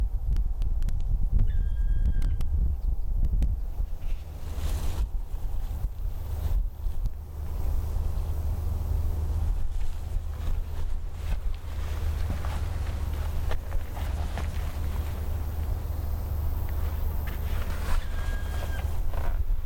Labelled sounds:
Black Woodpecker (Dryocopus martius)
- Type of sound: call
- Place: Chaudfontaine, Liège, Wallonie, Belgium
- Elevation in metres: 100
- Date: 2022-08-07 09:30